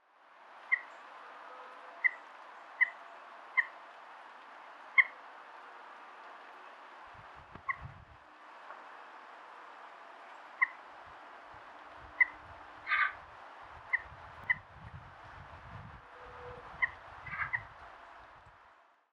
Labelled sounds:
Common Moorhen (Gallinula chloropus)
- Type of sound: call
- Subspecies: chloropus
- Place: Hobokense Polder, Antwerpen, Belgium
- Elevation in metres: 0
- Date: 2021-11-30 09:30